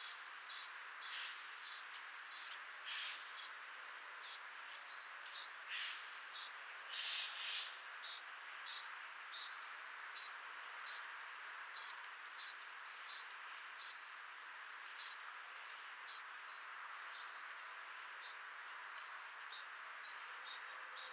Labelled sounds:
Common Cuckoo (Cuculus canorus)
- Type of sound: begging call